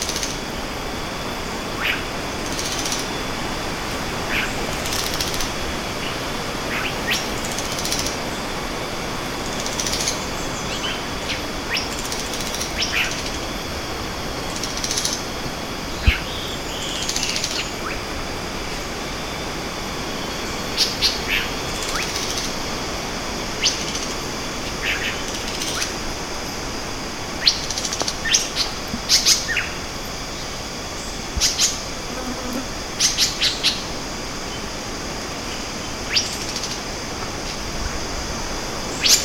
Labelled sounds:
Golden Monarch (Carterornis chrysomela)
- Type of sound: song